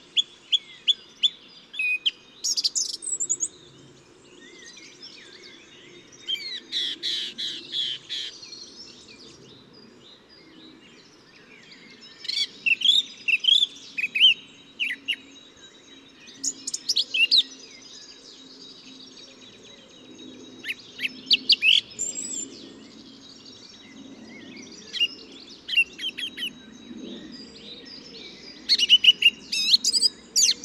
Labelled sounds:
Song Thrush (Turdus philomelos)
- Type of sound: song